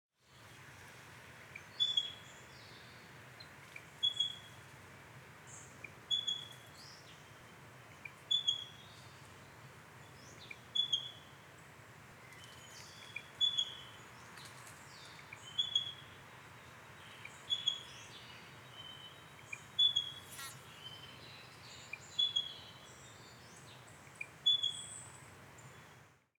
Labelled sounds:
Spotted Pardalote (Pardalotus punctatus)
- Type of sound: song
- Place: Royal National Park (near Lilyvale), New South Wales, Australia
- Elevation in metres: 240
- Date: 2019-08-05 07:30